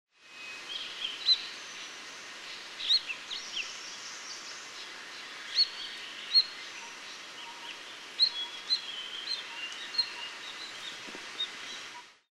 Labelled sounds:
White-tailed Nuthatch (Sitta himalayensis)
- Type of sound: call
- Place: Eagle Nest, Lama camp area, Arrunachal Pradesh, India
- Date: 2018-03-30 09:00
- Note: Call, at the end in flight